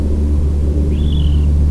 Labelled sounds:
Water Rail (Rallus aquaticus)
- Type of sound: nocturnal flight call
- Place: Eaton Bray, Central Bedfordshire, England, United Kingdom
- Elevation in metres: 100
- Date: 2019-03-27 03:52
- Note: Single call. Recorder running all night